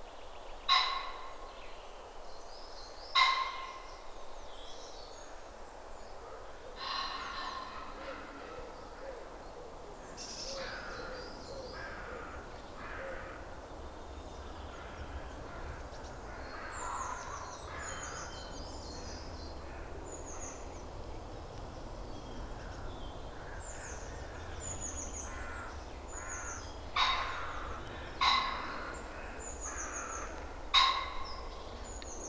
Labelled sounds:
Common Pheasant (Phasianus colchicus)
- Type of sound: call